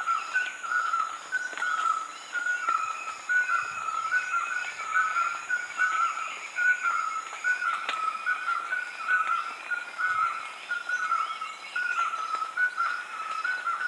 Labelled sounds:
Chestnut-headed Crake (Rufirallus castaneiceps)
- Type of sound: duet